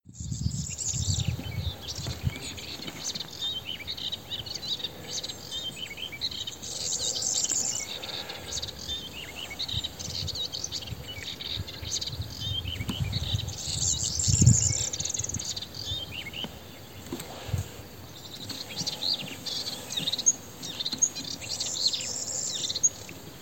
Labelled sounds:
Melodious Warbler (Hippolais polyglotta)
- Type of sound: song
- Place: Cuenca Alta del Manzanares (near Soto del Real), Madrid, Comunidad de Madrid, Spain
- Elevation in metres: 1100
- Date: 2020-06-10 10:17